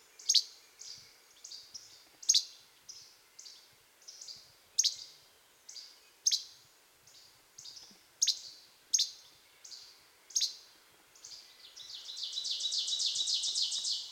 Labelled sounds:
Least Flycatcher (Empidonax minimus)